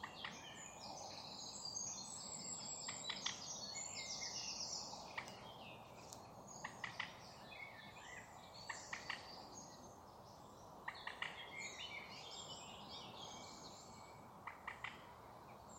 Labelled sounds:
Common Moorhen (Gallinula chloropus)
- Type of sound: alarm call